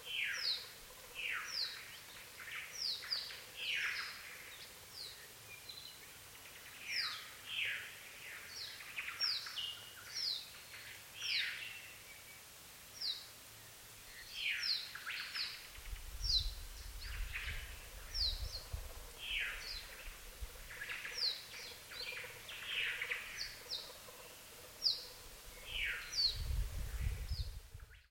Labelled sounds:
Hawaii Akepa (Loxops coccineus)